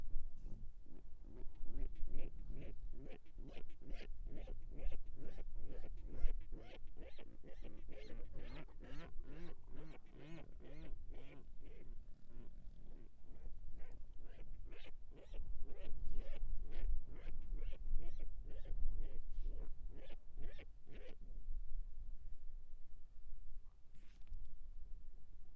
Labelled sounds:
Wandering Albatross (Diomedea exulans)
- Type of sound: call
- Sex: female, male
- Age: adult
- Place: Pointe du Morne, France
- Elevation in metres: 10
- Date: 2020-12-07 15:00
- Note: couple âgé près de leur nid